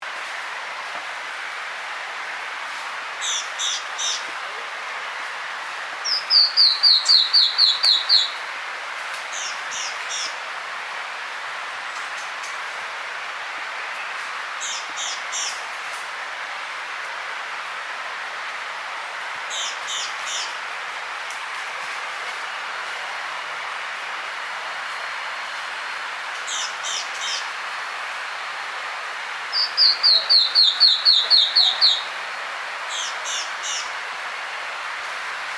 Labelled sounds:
Star-throated Antwren (Rhopias gularis)
- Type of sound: call, song
- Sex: female, male
- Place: Waldenor (West REGUA), RJ, Brazil
- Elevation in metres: 300
- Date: 2017-09-26 11:30
- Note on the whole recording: Pair singing and calling near forest floor and near stream in mature Atlantic rain forest, about 20ft away. It's possible someone used playback here but I'm not certain